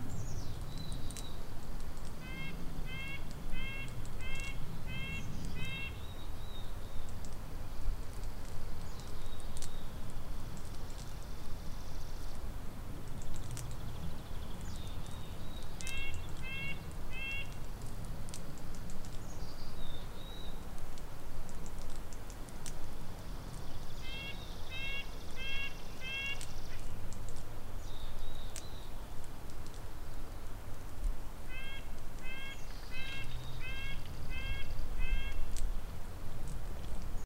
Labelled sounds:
Red-breasted Nuthatch (Sitta canadensis)
- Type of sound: song